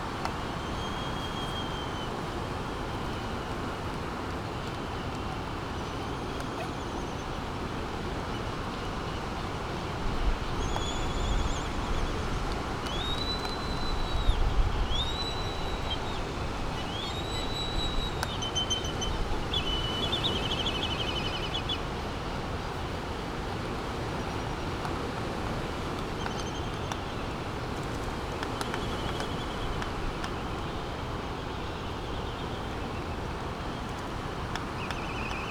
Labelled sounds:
Laysan Albatross (Phoebastria immutabilis)
- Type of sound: display